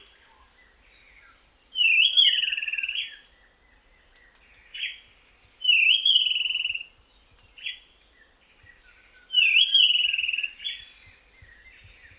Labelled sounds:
Ashy-headed Greenlet (Hylophilus pectoralis)
- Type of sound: song
- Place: Ass. San Luis, San Ignacio, José Miguel de Velasco, Santa Cruz Department, Bolivia
- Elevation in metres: 220
- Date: 2020-10-28 06:00